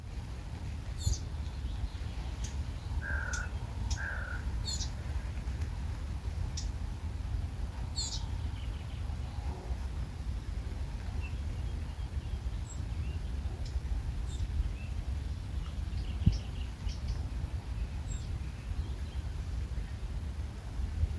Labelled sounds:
Common Whitethroat (Curruca communis)
- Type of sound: call
- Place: Hagenbroek, Lier, Flanders, Belgium
- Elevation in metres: 10
- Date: 2021-06-13